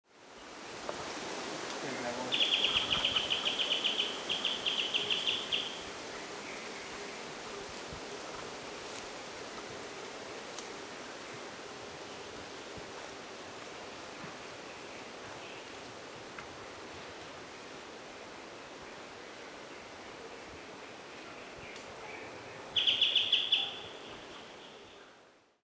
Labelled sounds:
Yellow-whiskered Greenbul (Eurillas latirostris)
- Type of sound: alarm call
- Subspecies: latirostris
- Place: Nykaweri Forest, Narok County, Kenya
- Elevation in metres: 1800
- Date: 2017-11-30 10:30